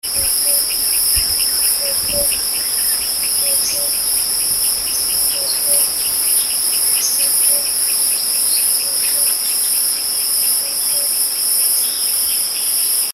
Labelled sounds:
African Cuckoo (Cuculus gularis)
- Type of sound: song
- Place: Lake Awing, Bamenda Highlands, Cameroon
- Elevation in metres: 2100
- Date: 2012-04-06
- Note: Distant recording from across the lake